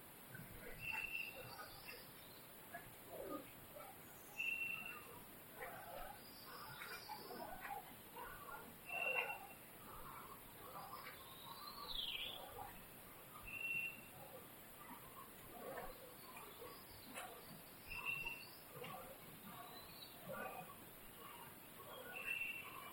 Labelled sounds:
Sumatran Wren-Babbler (Napothera albostriata)
- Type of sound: song
- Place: Mount Kerinci, West Sumatra, Sumatra, Indonesia
- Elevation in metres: 2100
- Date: 2015-02-24 07:00